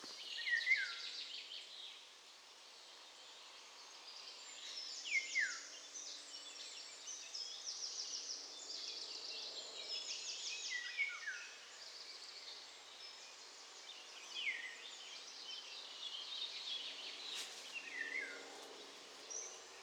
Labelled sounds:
Eurasian Golden Oriole (Oriolus oriolus)
- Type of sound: song
- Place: Les Bréviaires, Yvelines, Île-de-France, France
- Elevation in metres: 170
- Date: 2020-05-22 05:30